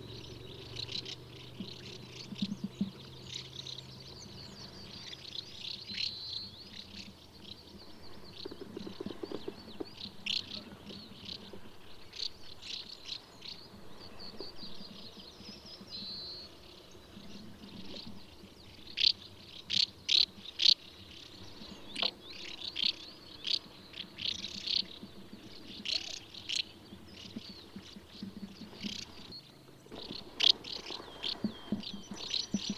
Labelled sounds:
Siberian House Martin (Delichon lagopodum)
- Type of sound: call